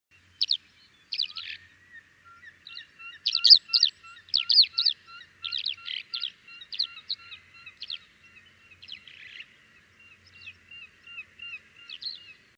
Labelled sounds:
Eurasian Skylark (Alauda arvensis)
- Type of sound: call
- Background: (Achtergrond: Zilvermeeuw)
- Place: Voorhaven Zeebrugge, West-Vlaanderen, Belgium
- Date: 2007-10-14 08:25